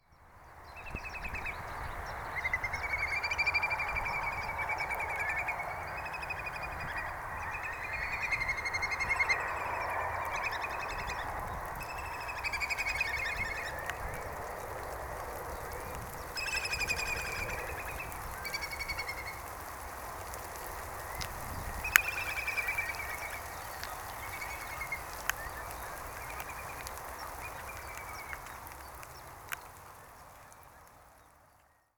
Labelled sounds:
Eurasian Whimbrel (Numenius phaeopus)
- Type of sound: Call
- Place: Exminster Marshes, Devon, United Kingdom
- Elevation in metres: 4
- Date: 2012-04-24